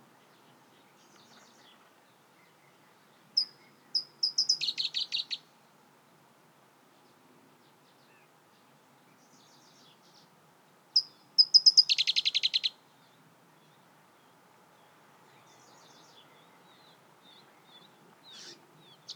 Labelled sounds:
California Towhee (Melozone crissalis)
- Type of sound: song